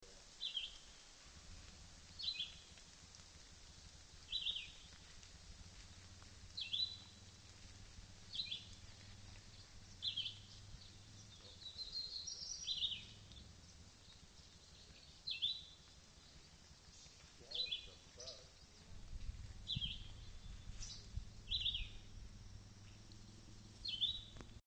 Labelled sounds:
Philadelphia Vireo (Vireo philadelphicus)
- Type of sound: song
- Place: Long Lake, Alberta, Canada
- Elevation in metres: 700
- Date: 2013-06-02 14:55